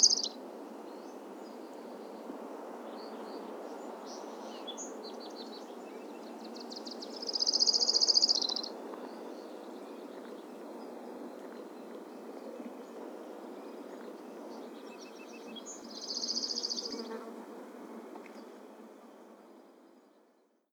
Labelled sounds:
Orange-crowned Warbler (Leiothlypis celata)
- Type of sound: song